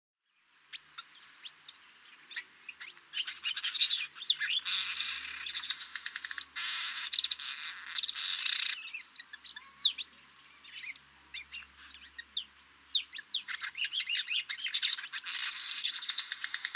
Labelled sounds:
Village Weaver (Ploceus cucullatus)
- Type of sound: song
- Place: Debre Libanos area, Ethiopia
- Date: 2015-12-01 12:00